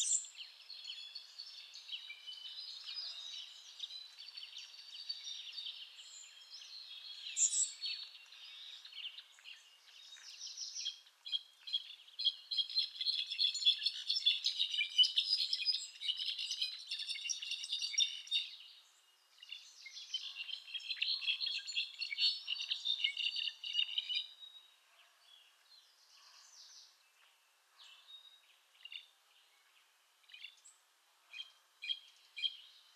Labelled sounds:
Brown-backed Solitaire (Myadestes occidentalis)
- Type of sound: song